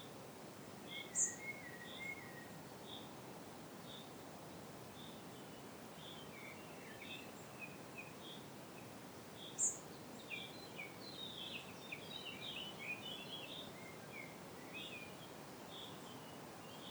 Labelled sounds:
Spotted Flycatcher (Muscicapa striata)